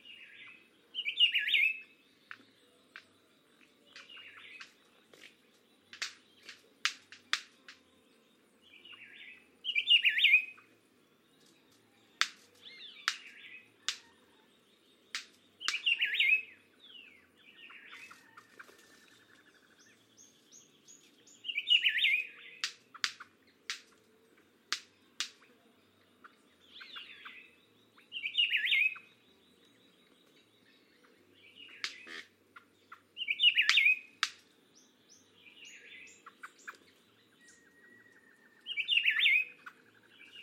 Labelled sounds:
Rufous-browed Peppershrike (Cyclarhis gujanensis)
- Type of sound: song
- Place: Mana Dulce, Tolima, Colombia
- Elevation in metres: 380
- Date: 2017-01-21 09:30